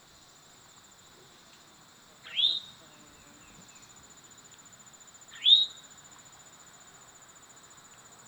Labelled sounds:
Eastern Towhee (Pipilo erythrophthalmus)
- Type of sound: call
- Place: Virginia (near Gordonsville), Orange County, Virginia, United States
- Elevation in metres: 200
- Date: 2017-08-05 17:00
- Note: An Eastern Towhee gives a couple of "chewink" calls